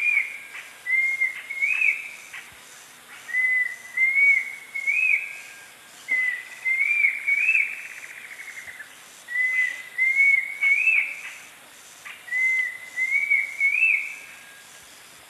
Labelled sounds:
Cinnamon Attila (Attila cinnamomeus)